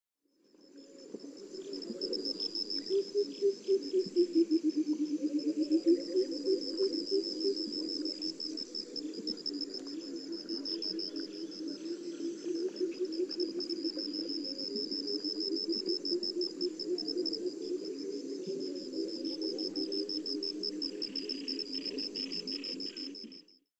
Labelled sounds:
Senegal Coucal (Centropus senegalensis)